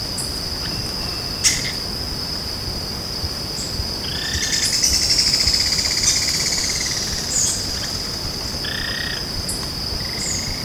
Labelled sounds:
Buff-browed Foliage-gleaner (Syndactyla rufosuperciliata)
- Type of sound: song
- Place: PP Urugua-i, Misiones, Argentina
- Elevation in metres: 320
- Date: 2019-04-02 09:00